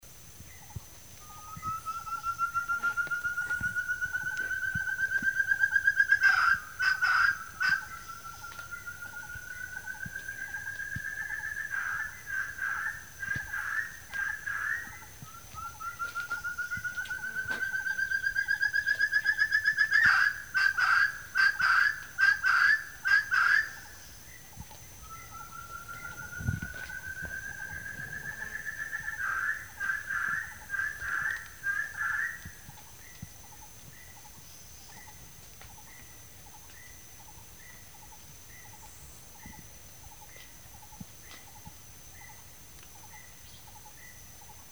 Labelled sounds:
Ferruginous Partridge (Caloperdix oculeus)
- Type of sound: song
- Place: Ban Krang, KM 15-18, Kaeng Krachan NP, Phetchaburi, Thailand
- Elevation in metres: 320
- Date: 2012-11-26 16:30
- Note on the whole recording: Very close to road, but bird not seen